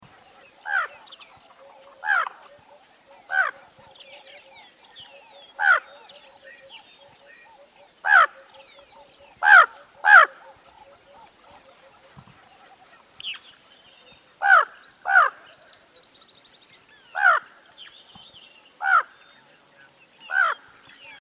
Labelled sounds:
Fan-tailed Raven (Corvus rhipidurus)
- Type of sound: flight call
- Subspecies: rhipidurus
- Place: Mega-Soda area, Oromia, Ethiopia
- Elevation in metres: 1500
- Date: 2015-12-21